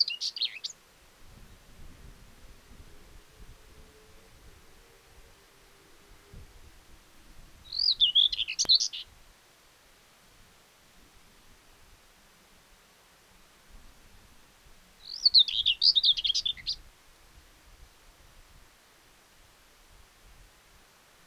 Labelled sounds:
Common Whitethroat (Curruca communis)
- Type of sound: song